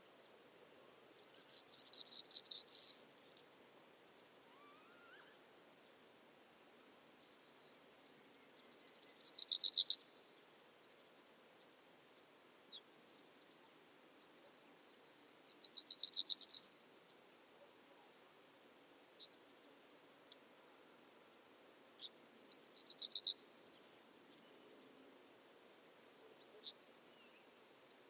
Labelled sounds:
Yellowhammer (Emberiza citrinella)
- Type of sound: song